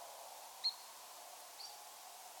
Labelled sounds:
Green Sandpiper (Tringa ochropus)
- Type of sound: nocturnal flight call
- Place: Hov, Uppsala, Uppsala län, Sweden
- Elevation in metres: 30
- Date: 2023-05-06 00:14